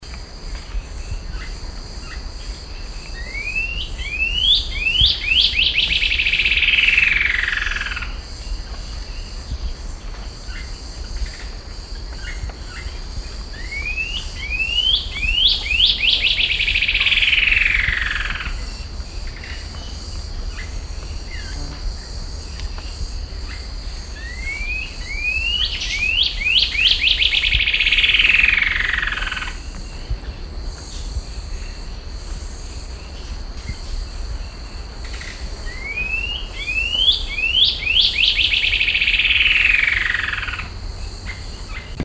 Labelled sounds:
Cinereous Antshrike (Thamnomanes caesius)
- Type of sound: song
- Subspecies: glaucus
- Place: Orellana: 'Maxus' road km 37 (27 km SSE Pompeya), Ecuador
- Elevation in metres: 250
- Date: 1994-07-13